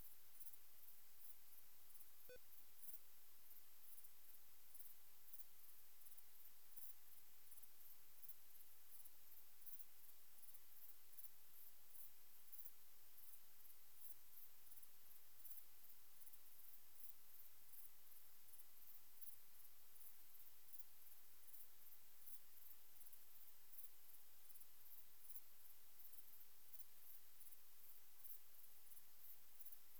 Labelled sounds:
Dark Bush-cricket (Pholidoptera griseoaptera)
- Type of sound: calling song
- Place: Vaals, Vijlen, Groenenweg, Netherlands
- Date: 2015-07-23 23:15